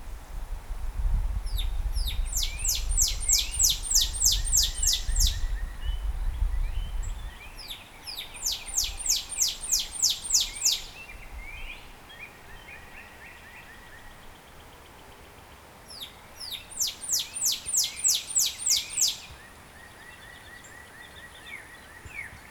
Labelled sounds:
Northern Cardinal (Cardinalis cardinalis)
- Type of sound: song